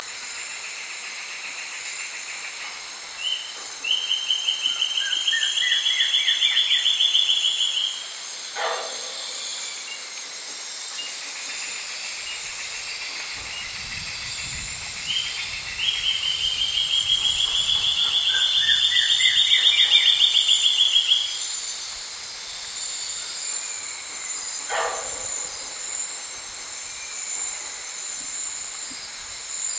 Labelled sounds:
Silvered Antbird (Sclateria naevia)
- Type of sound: song
- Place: Montsinéry-Tonnegrande, Rivière des Cascades, French Guiana
- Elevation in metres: 10
- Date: 2018-06-11 18:30